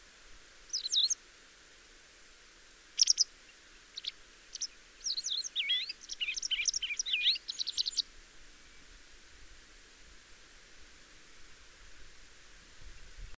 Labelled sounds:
White Wagtail (Motacilla alba)
- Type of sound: song